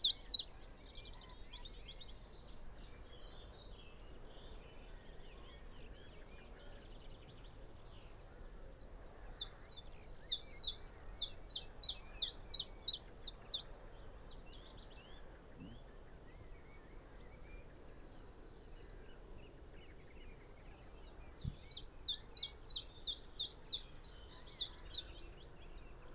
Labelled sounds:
Common Chiffchaff (Phylloscopus collybita)
- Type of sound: song